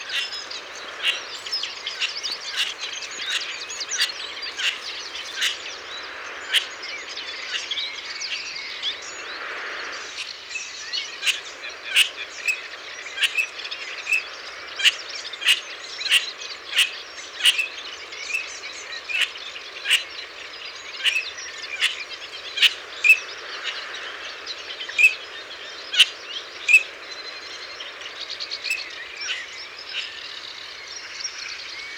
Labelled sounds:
Eurasian Teal (Anas crecca)
- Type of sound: flight call
- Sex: female, male
- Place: Arrondissement de Quimper (near Plogoff), Finistere, Brittany, France
- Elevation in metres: 0
- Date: 2024-04-17 07:30